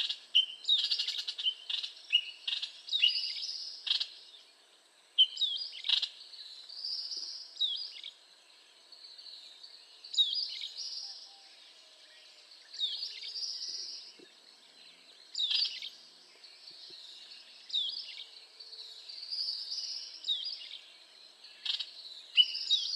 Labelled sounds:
Streak-backed Oriole (Icterus pustulatus)
- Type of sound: dawn song